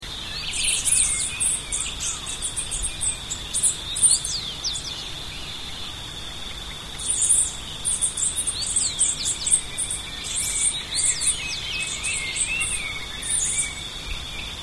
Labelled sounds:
Uniform Finch (Haplospiza unicolor)
- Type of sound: song
- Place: Parque Estadual Intervales, SP, Brazil
- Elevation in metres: 830
- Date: 2005-12-11 8:35